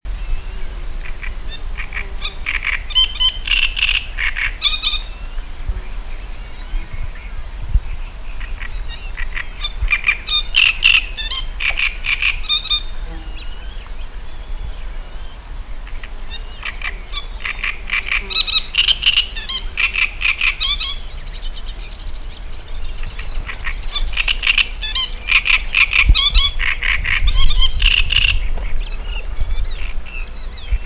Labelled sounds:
Great Reed Warbler (Acrocephalus arundinaceus)
- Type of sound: song
- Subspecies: zarudnyi
- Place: Topar lakes, Topar, Almaty Province, Kazakhstan
- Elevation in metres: 358
- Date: 2008-06-23 11:05